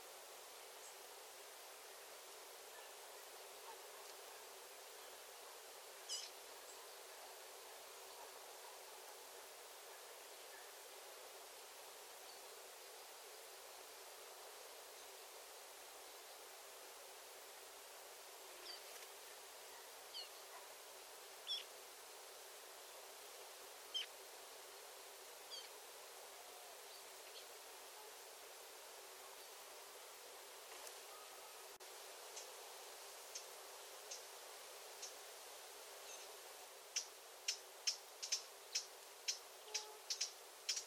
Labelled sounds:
Eurasian Blackcap (Sylvia atricapilla)
- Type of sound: call